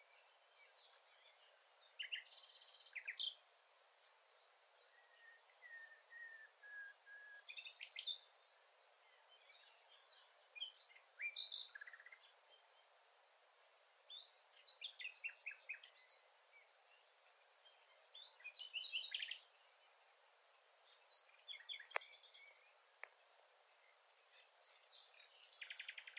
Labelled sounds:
Common Nightingale (Luscinia megarhynchos)
- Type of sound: song